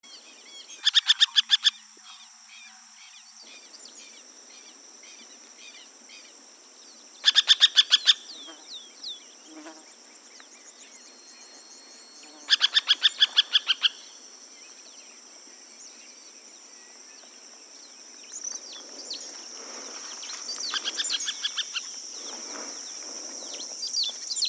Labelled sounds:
Long-winged Harrier (Circus buffoni)
- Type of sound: call
- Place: Brazil Banhado do Maçarico, Rio Grande, Rio Grande do Sul, Brazil
- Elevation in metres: 8
- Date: 2010-12-28 8:00